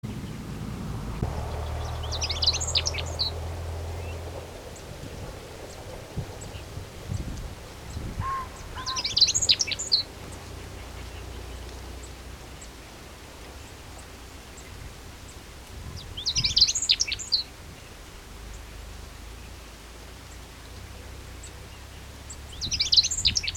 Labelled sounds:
Chestnut-eared Bunting (Emberiza fucata)